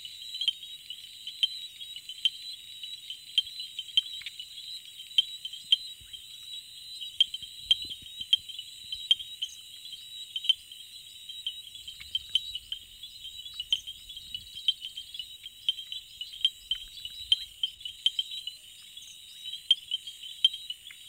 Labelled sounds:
Variable Reed Frog (Hyperolius concolor)